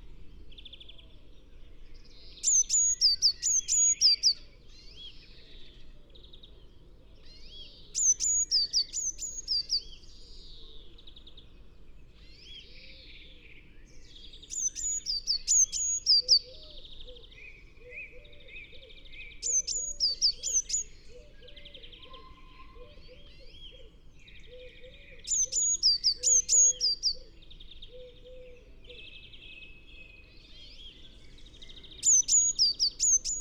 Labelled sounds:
Eurasian Blue Tit (Cyanistes caeruleus)
- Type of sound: call